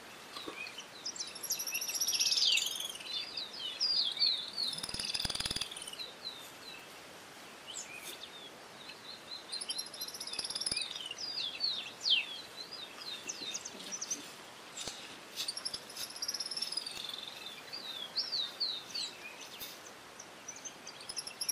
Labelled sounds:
Stripe-crowned Spinetail (Cranioleuca pyrrhophia)
- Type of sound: song
- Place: Parque Estadual do Esphinillo Barra do Quaraí, Brazil
- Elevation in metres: 70
- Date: 2021-11-03 17:00